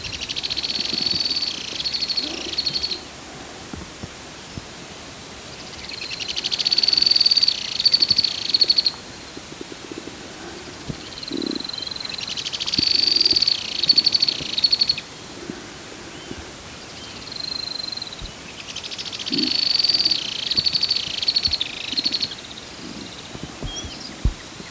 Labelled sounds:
Rusty-vented Canastero (Asthenes dorbignyi)
- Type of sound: dawnsong